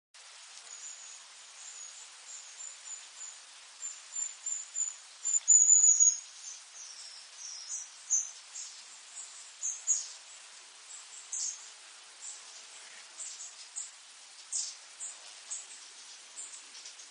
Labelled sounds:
Long-tailed Tit (Aegithalos caudatus)
- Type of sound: call, flight call
- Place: Zellsee Südteich, Weilheim-Schongau (near Wessobrunn), Oberbayern, Bayern, Germany
- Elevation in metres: 600
- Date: 2015-09-20 11:48
- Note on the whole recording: a flock of at least 12 moving through the trees around